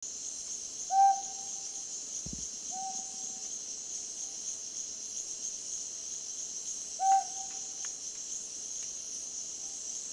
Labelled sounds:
Pemba Scops Owl (Otus pembaensis)
- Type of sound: song
- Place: Pemba North, Ngezi Forest edge., Tanzania
- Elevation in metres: 40
- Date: 1998-04-01 20:00
- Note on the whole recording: Recording not modified , only converted from wav to mp3. Habitat: Lowland evergreen East African coastal forest. Forest is disturbed due to planting of exotics e.g. maesopsis trees and wood cutting for local use. Pemba Scops Owls recorded at mid canopy about 5-8m off the ground. Several pairs calling. Pemba scops owls call also be heard calling in wooded farmland outside the natural forest. Behavior: Duets between male and female I assume, were common and goon through out the night